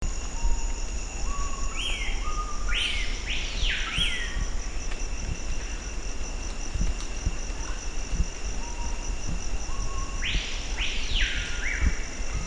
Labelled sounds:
Screaming Piha (Lipaugus vociferans)
- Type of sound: call
- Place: Ramal Seringal Cachoeira, Xapuri, Acre, Brazil
- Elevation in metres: 260
- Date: 2013-06-25 07:30